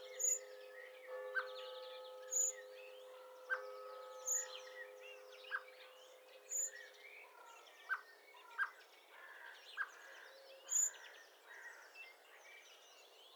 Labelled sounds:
Common Blackbird (Turdus merula)